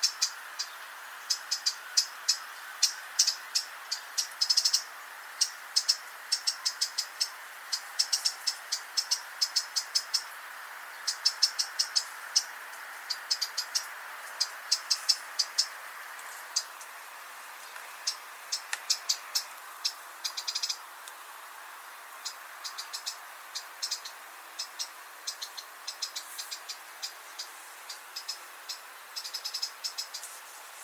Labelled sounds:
Eurasian Wren (Troglodytes troglodytes)
- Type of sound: alarm call